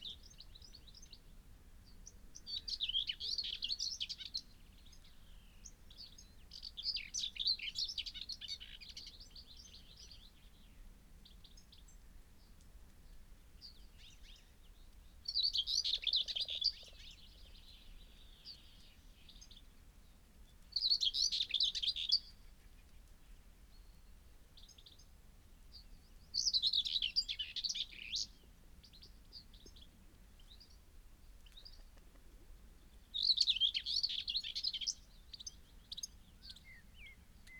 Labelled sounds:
Common Whitethroat (Curruca communis)
- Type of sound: song
- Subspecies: communis
- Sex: male
- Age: adult
- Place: Ryedale District (near West Heslerton), North Yorkshire, England, United Kingdom
- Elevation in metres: 170
- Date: 2021-05-31 06:35
- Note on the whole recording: Whitethroat song ... dpa 4060s in parabolic to MixPre3 ... not edited ... background noise ... foggy morning